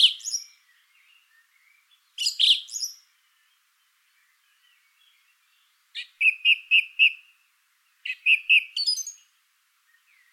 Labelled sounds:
Song Thrush (Turdus philomelos)
- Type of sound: song